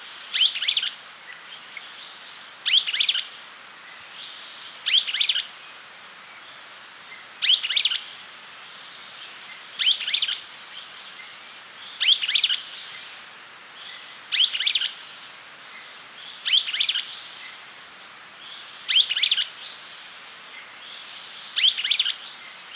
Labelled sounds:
Streaked Flycatcher (Myiodynastes maculatus)
- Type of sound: dawn song